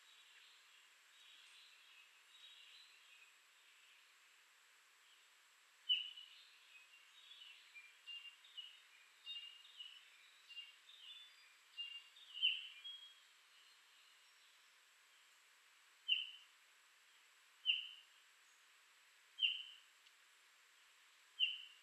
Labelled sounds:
Guatemalan Tyrannulet (Zimmerius vilissimus)
- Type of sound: call